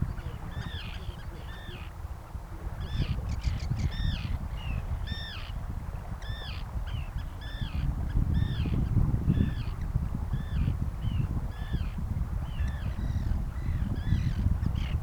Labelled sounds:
Common Tern (Sterna hirundo)
- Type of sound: flight call